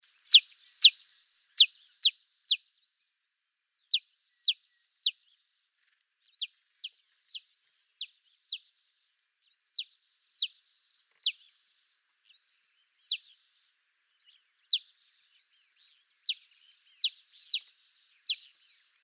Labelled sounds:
Malachite Sunbird (Nectarinia famosa)
- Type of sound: call
- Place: Sani Pass road, Kwazulu-Natal, South Africa
- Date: 2014-10-28 08:00